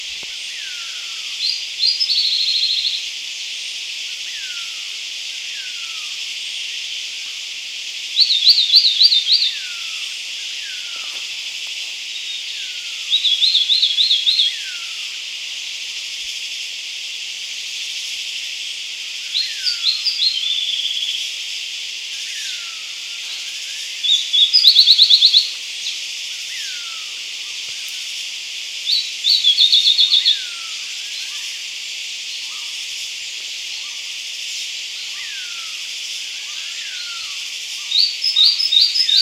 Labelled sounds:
White-spectacled Warbler (Phylloscopus intermedius)
- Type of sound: song
- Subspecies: ocularis
- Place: Mount Lang Bian, Lạc Dương, Lâm Đồng, Vietnam
- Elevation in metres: 1900
- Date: 2018-03-29 08:45
- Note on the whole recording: One in middle storey of broadlef forest along summit trail to Mount Langbian Peak. Singing bird also gave the diagnostic call, which is not on this recording